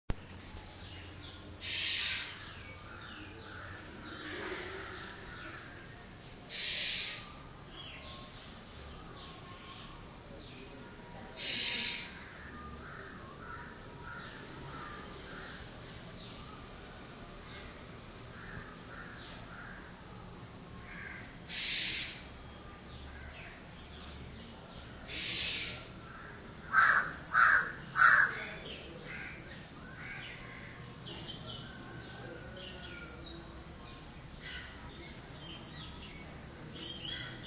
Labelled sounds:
Indian Golden Oriole (Oriolus kundoo)
- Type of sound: begging call, call
- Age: juvenile
- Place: Vazhayila, Thiruvananthapuram, Kerala, India
- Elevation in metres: 50
- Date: 2013-11-23 08:30
- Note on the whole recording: I am sorry for this mistake this call doesn't belong to Oriolus xanthornus . I watched for the bird and I saw Oriole without hood but one which is a winter visitor. So it could be Oriolus oriolus or Oriolus kundoo. But young Oriolus xanthornus call is similar to this call